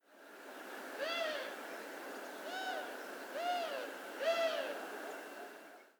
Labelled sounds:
Eurasian Collared Dove (Streptopelia decaocto)
- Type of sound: flight call
- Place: Tychy Hetmańska (near Tychy), Tychy, śląskie, Poland
- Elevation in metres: 260
- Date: 2020-01-12 08:22